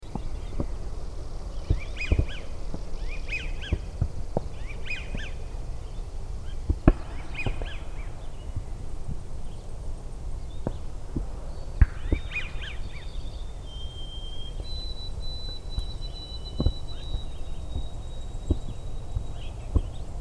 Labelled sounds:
American Wigeon (Mareca americana)
- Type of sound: call
- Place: Wood Buffalo (near Fort McMurray), Division No. 16, Alberta, Canada
- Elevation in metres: 260
- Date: 2013-06-02 05:00